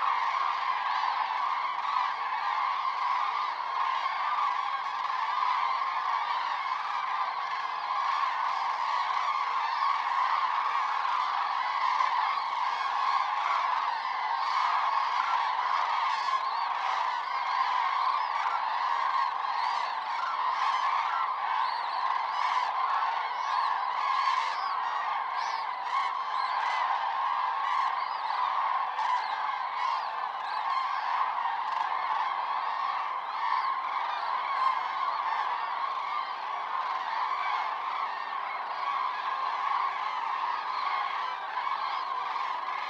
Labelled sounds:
Common Crane (Grus grus)